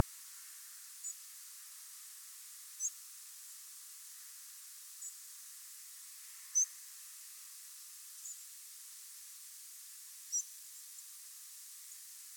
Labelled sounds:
European Robin (Erithacus rubecula)
- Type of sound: flight call
- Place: Maarn, Utrechtse Heuvelrug, Utrecht, Netherlands
- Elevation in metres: 10
- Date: 2018-10-18 01:30
- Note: night flight call